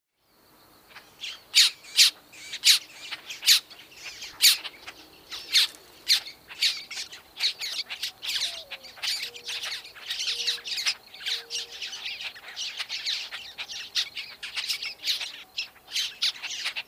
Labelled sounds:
Tricolored Blackbird (Agelaius tricolor)
- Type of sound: begging call, call
- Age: adult, juvenile
- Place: Jacumba Hot Springs, pond and marsh, San Diego County, California, United States
- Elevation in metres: 850
- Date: 2020-05-05 11:10
- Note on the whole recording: colony, mostly juveniles calling (including loud calls at beginning of recording) with some adults heard also